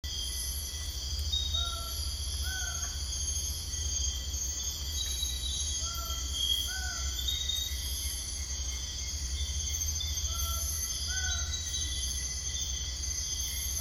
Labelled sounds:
Lined Forest Falcon (Micrastur gilvicollis)
- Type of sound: song
- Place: Centro de Investigación y Conservación de Río Los Amigos (CICRA), Peru
- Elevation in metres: 260
- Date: 2018-08-19 05:30